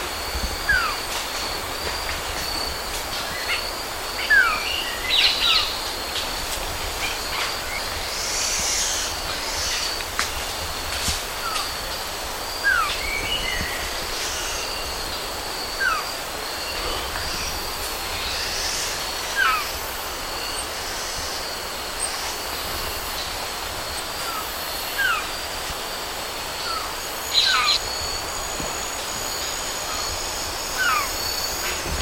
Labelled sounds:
Chestnut-breasted Malkoha (Phaenicophaeus curvirostris)
- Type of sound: call
- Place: Taman Negara, Pahang, Malaysia
- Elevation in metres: 100
- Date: 2013-09-10 10:30
- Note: soft calls from two birds moving through vine tangles in the understory